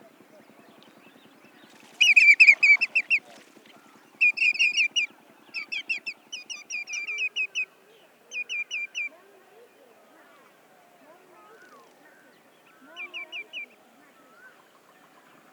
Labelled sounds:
Common Greenshank (Tringa nebularia)
- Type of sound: call
- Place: Irrawaddy bank, Bagan, Myanmar
- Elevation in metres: 50
- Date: 2020-03-09 17:08
- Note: Several birds took off from the riverbank